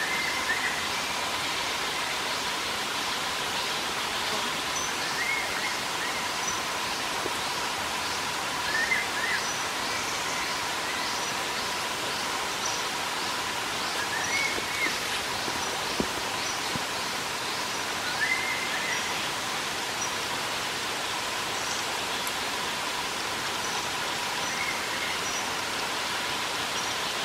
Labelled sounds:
Crested Serpent Eagle (Spilornis cheela)
- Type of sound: call